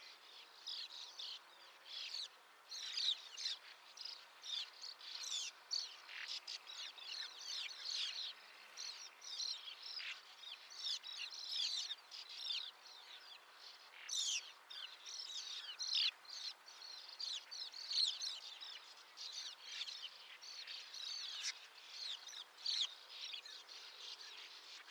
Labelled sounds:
Sand Martin (Riparia riparia)